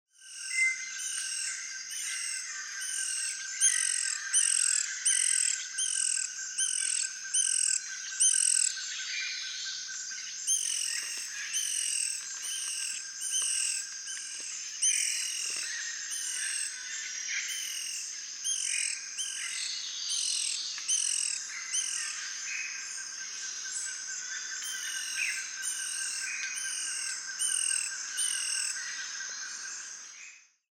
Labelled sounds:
Violet-bellied Hummingbird (Chlorestes julie)